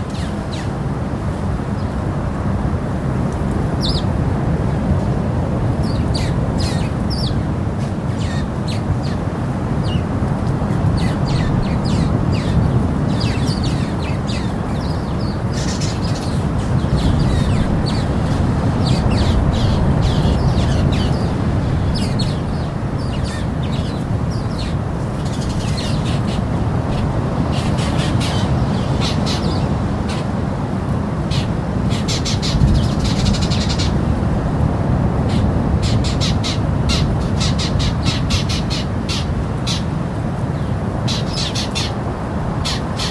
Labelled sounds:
Iago Sparrow (Passer iagoensis)
- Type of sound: call